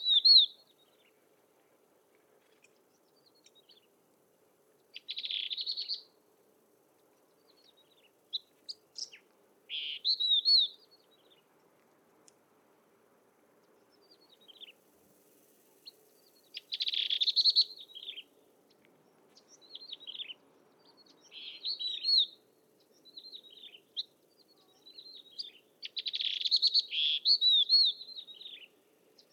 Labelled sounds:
Vinous-throated Parrotbill (Sinosuthora webbiana)
- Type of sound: call